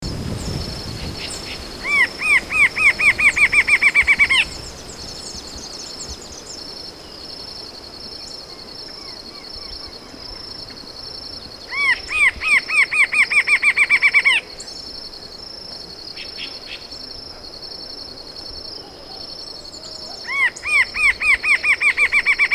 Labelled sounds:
Rufous-winged Antshrike (Thamnophilus torquatus)
- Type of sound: song
- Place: Baldim, Minas Gerais, Brazil
- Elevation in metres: 800
- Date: 2022-03-04 06:30